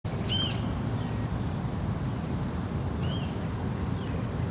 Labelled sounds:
Chinese Sparrowhawk (Accipiter soloensis)
- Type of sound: flight call
- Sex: male
- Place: Tambon Sai Ma, Amphoe Mueang Nonthaburi, Chang Wat Nonthaburi, Thailand
- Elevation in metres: 10
- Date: 2017-12-23 7:30
- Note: Flying at low-mid altitude,heading southwest